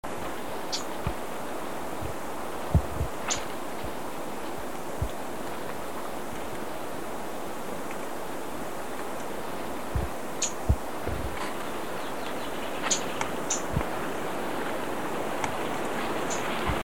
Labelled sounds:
Black-crested Warbler (Myiothlypis nigrocristata)
- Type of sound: call
- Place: Rio Blanco, Majaz Mine, Piura, Peru
- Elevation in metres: 2800